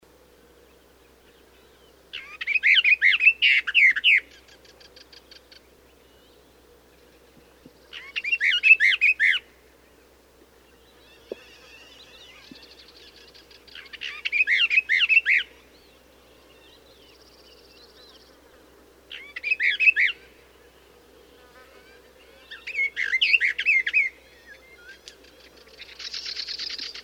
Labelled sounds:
Western Orphean Warbler (Curruca hortensis)
- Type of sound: song
- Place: El Soleràs, Les Garrigues, Catalunya, Spain
- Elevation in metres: 380
- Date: 2019-06-23 08:00